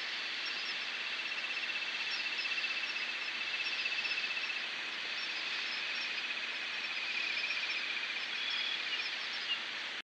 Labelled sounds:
Spotted Nothura (Nothura maculosa)